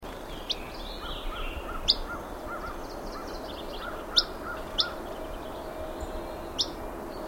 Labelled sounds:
American Dusky Flycatcher (Empidonax oberholseri)
- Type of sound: call
- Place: Rocky Mountain National Park, CO, United States
- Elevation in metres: 2500
- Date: 2009-07-01